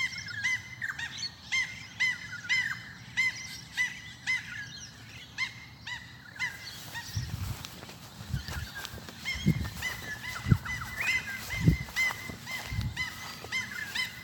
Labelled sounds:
Noisy Friarbird (Philemon corniculatus)
- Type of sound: call